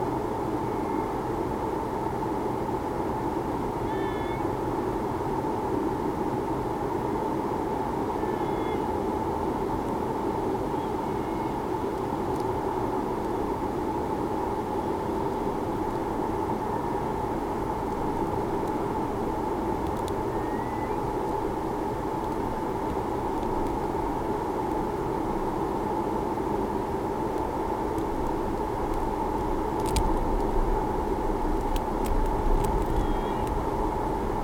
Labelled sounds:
Eurasian Curlew (Numenius arquata)
- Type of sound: nocturnal flight call
- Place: Great Britain (near Allesley), West Midlands, England, United Kingdom
- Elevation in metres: 100
- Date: 2020-12-15 00:00